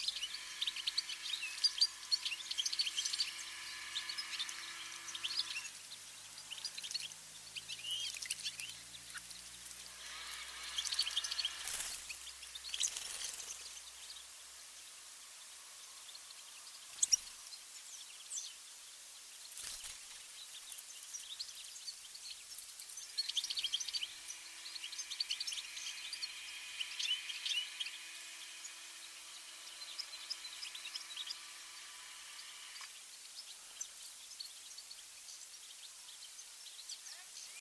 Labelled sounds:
European Goldfinch (Carduelis carduelis)